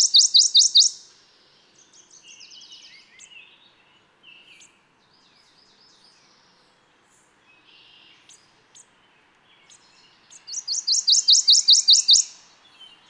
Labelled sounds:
Prothonotary Warbler (Protonotaria citrea)